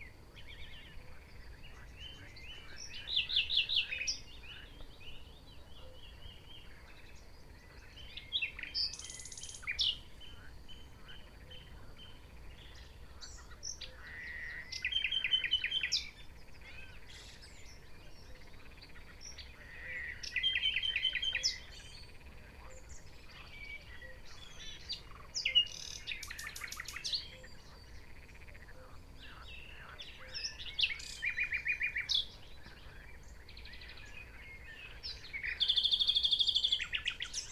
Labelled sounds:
Common Nightingale (Luscinia megarhynchos)
- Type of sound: song